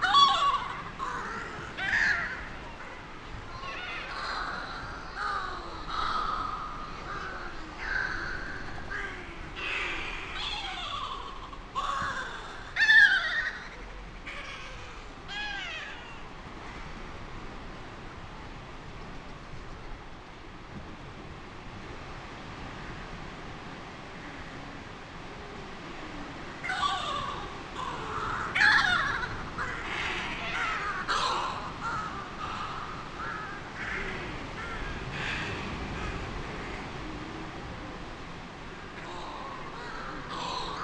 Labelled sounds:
Balearic Shearwater (Puffinus mauretanicus)